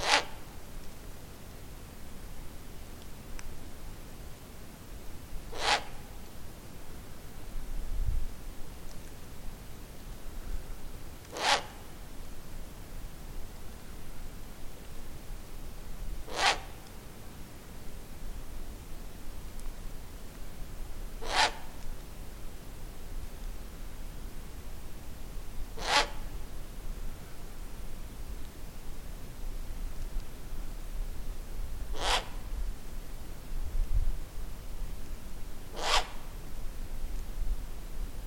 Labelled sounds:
Ural Owl (Strix uralensis)
- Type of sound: call